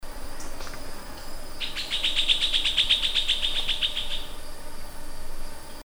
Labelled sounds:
Grey-capped Cicadabird (Edolisoma remotum)
- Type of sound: call
- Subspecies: erythropygium
- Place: Chupukama Ridge Guadalcanal 1360m, Solomon Islands
- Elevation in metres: 1320
- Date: 2015-09-15 09:21